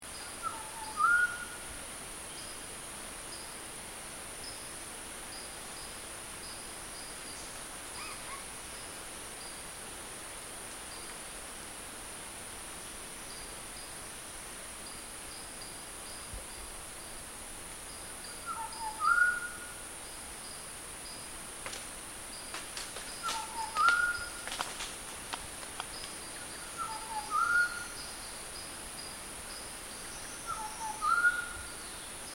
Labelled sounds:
Philippine Oriole (Oriolus steerii)
- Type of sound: song
- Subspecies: basilanicus
- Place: Mindanao; Zamboanga, Pasonanca Watershed Reserve, Cabonegro, Philippines
- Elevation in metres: 650
- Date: 2009-12-09
- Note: Previously published on AVoCet as AV10955. Certainty: 100%. ID determined by: not specifically indicated; recordist normally sees birds recorded and indicates if any question. GPS: estimate from Google Earth